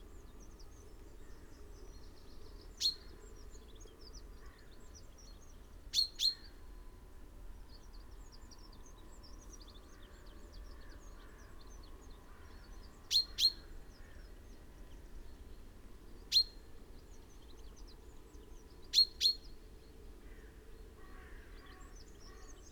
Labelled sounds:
Common Chaffinch (Fringilla coelebs)
- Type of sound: call
- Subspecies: coelebs
- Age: adult
- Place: Ryedale District, (near West Lutton), North Yorkshire, England, United Kingdom
- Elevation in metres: 100
- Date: 2020-10-18 07:29